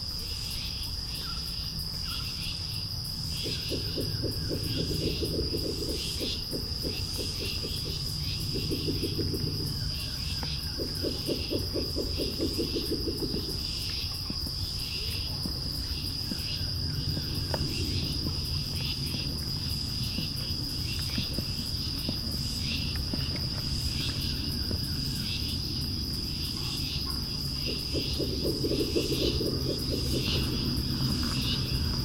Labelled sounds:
Spectacled Owl (Pulsatrix perspicillata)
- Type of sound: song